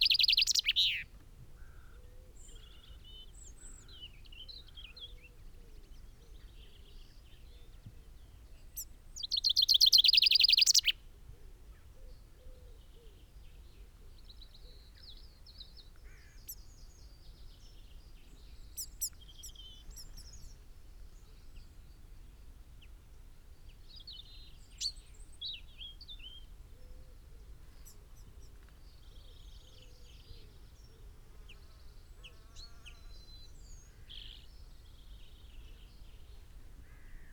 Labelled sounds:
Common Chaffinch (Fringilla coelebs)